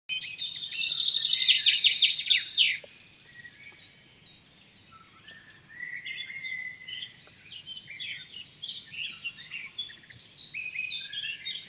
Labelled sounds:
Common Chaffinch (Fringilla coelebs)
- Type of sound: song
- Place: Brandenburg (near Tauche), Brandenburg, Germany
- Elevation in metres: 70
- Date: 2017-05-25 04:36